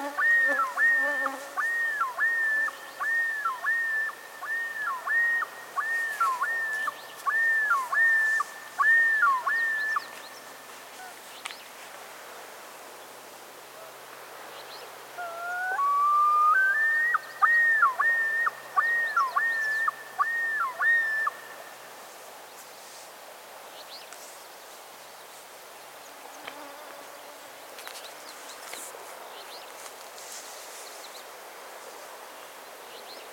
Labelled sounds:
Common Loon (Gavia immer)
- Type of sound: song